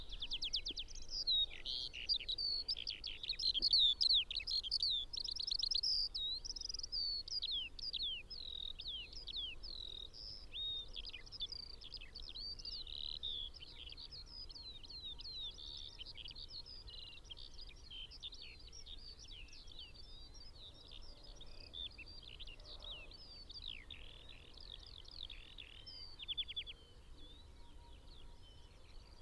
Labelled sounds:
Eurasian Skylark (Alauda arvensis)
- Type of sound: song
- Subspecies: arvensis
- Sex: male
- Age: adult
- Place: Ryedale District (near West Lutton), North Yorkshire, England, United Kingdom
- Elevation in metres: 120
- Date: 2023-06-28 07:36